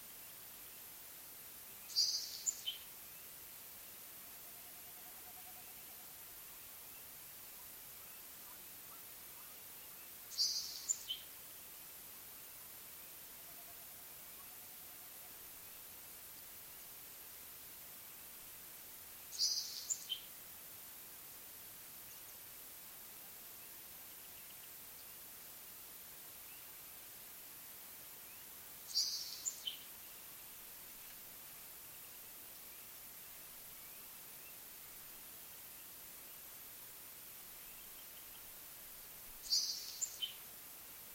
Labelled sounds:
Nelson's Sparrow (Ammospiza nelsoni)
- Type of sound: song